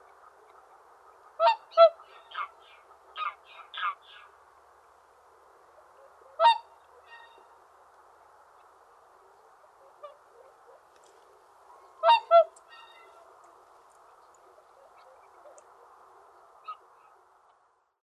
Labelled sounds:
Whooper Swan (Cygnus cygnus)
- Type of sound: call